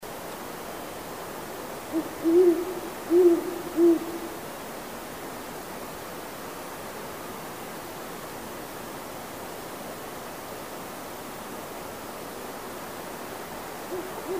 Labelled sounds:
Great Horned Owl (Bubo virginianus)
- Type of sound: call
- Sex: female, male
- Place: Camano Island, Island County, Washington, United States
- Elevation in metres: 120
- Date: 2019-01-05 00:30
- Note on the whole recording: Both male and female returned from previous day and at closer range. Heard from 12:30 to 12:43 just above our backyard. Recordings attached. Wind was up just a bit. Increased volume to aid with female calls as she was not as close as the male. Equipment was a Zoom H4N, hand held